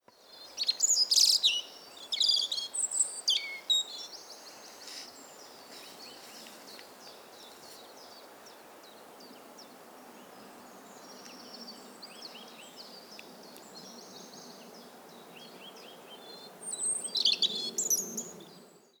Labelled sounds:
European Robin (Erithacus rubecula)
- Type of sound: song
- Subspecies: rubecula
- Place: Vaour, Tarn, Occitanie, France
- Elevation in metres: 420
- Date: 2017-03-26 11:30
- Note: High-pass filtered (1000Hz, 6dB)